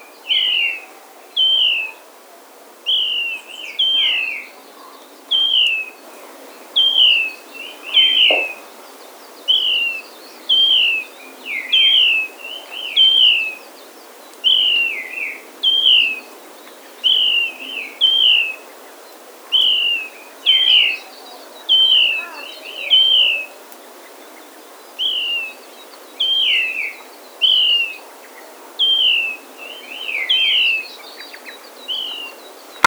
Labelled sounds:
White-collared Yuhina (Parayuhina diademata)
- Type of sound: call